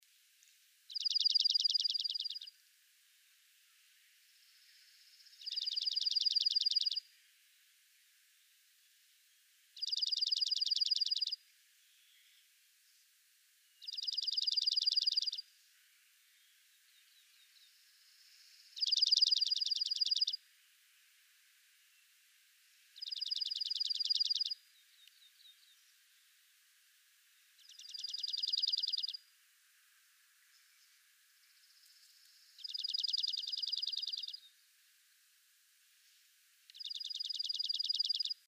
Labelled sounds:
Dark-eyed Junco (Junco hyemalis)
- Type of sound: song
- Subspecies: caniceps
- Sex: male
- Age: adult, uncertain
- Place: Bald Mountain, Uinta Mountains, Summit County, Utah, United States
- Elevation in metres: 3100
- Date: 2018-06-16 10:48